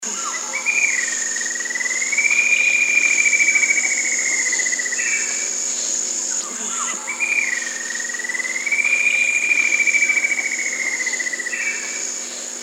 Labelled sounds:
Yellow-billed Kingfisher (Syma torotoro)
- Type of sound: song
- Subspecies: torotoro
- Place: Ekame Lodge, Elevala River, not far from Kiunga, Western Province, Papua New Guinea
- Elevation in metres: 40
- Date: 1990-07-22 07:00